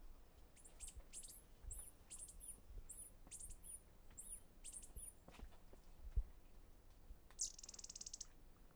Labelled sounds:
Cinnamon Flycatcher (Pyrrhomyias cinnamomeus)
- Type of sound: call, song
- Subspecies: pyrrhopterus
- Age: adult
- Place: Morona-Santiago: Mirador Cerro Bosco, Ecuador
- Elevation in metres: 2300
- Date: 2022-05-08 16:00